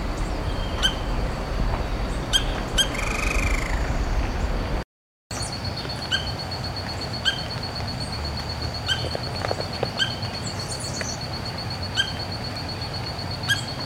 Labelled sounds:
Lineated Woodpecker (Dryocopus lineatus)
- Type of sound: alarm call